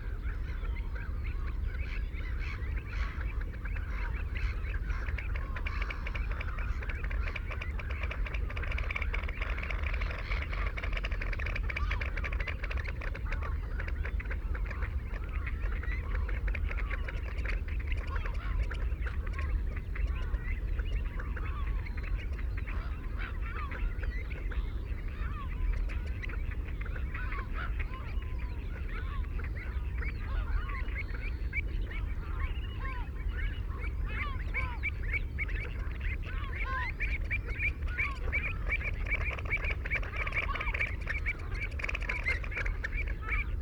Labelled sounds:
Pied Avocet (Recurvirostra avosetta)